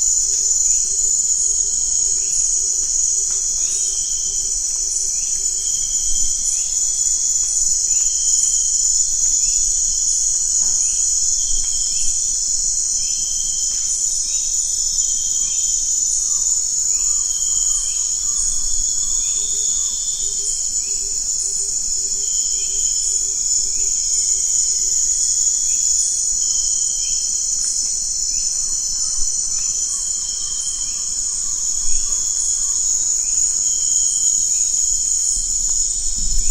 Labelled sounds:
Gilded Barbet (Capito auratus)
- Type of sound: song